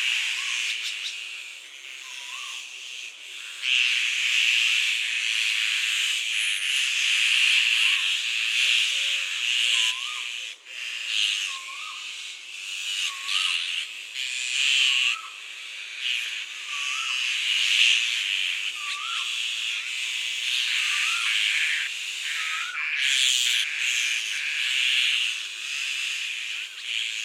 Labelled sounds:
Azure-winged Magpie (Cyanopica cyanus)